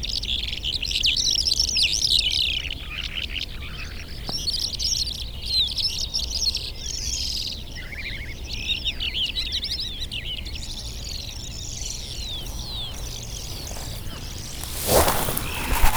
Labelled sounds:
Calandra Lark (Melanocorypha calandra)
- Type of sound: song